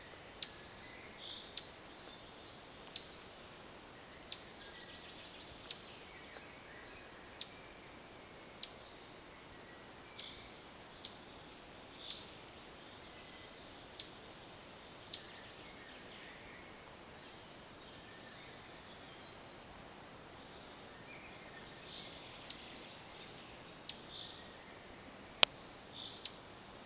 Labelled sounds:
Collared Flycatcher (Ficedula albicollis)
- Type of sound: alarm call, call, song
- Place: Gmina Ustrzyki Dolne, Bieszczady County, Województwo podkarpackie, Poland
- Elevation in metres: 500
- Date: 2017-04-27 14:00